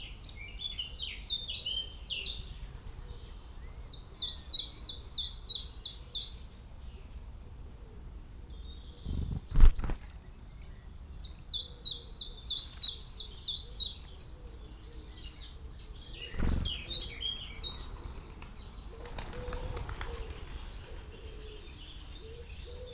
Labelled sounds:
Common Chiffchaff (Phylloscopus collybita)
- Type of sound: song